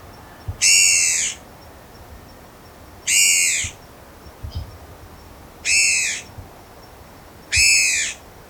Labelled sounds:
Tufted Antshrike (Mackenziaena severa)
- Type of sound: call
- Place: Águas de Santa Bárbara, Águas de Santa Bárbara, São Paulo, Brazil
- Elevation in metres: 550
- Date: 2018-06-13 12:30